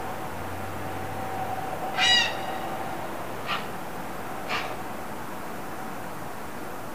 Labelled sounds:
Grey Heron (Ardea cinerea)
- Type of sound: nocturnal flight call
- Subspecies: cinerea
- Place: IJsselstein, IJsselstein, Utrecht, Netherlands
- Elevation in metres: 0
- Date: 2020-11-25 19:20